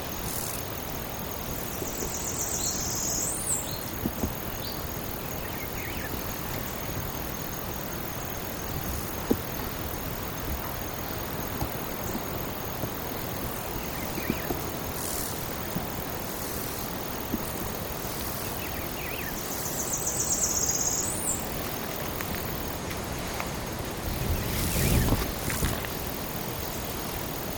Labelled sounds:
Tropical Parula (Setophaga pitiayumi)
- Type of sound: song
- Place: Pilcomayo, Formosa, Argentina
- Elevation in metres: 80
- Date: 2018-04-18 12:00